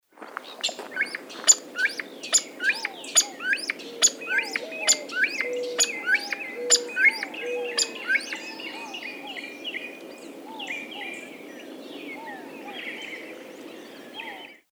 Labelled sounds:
Groove-billed Ani (Crotophaga sulcirostris)
- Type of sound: call
- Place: Edinburg, Hidalgo, Texas, United States
- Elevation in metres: 20
- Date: 2017-04-28 07:30
- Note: Natural vocalizations from a single bird (same as in XC368502) about 1-2m up in S Texas brushland habitat